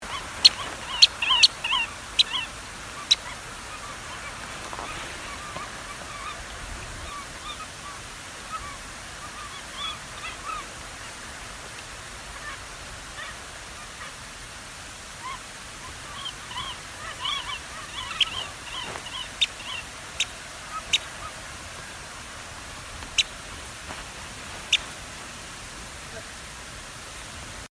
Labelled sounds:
Cordilleran Canastero (Asthenes modesta)
- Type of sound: call
- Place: Río Chico, Santa Cruz, Argentina
- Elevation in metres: 1000
- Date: 2017-01-21 14:30